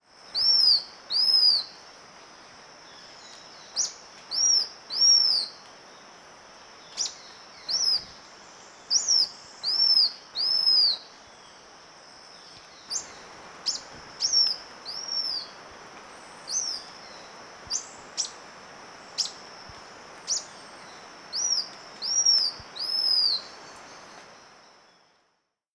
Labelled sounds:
Tawny-throated Leaftosser (Sclerurus mexicanus)
- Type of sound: song
- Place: Reserva El Copal, Cartago, Costa Rica
- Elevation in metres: 1000
- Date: 2019-07-08 07:30